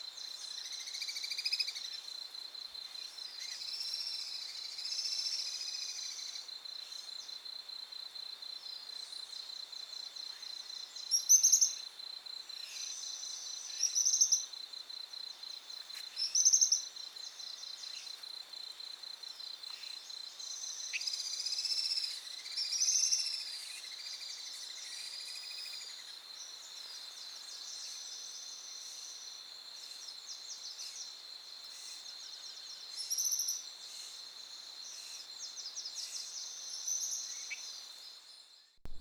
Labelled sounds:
Gold-ringed Tanager (Bangsia aureocincta)
- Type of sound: song